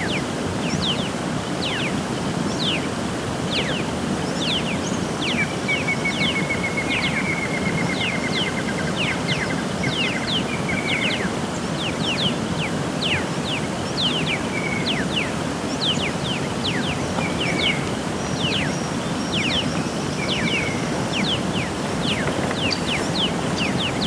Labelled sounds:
Black-chested Mountain Tanager (Cnemathraupis eximia)
- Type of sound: dawn song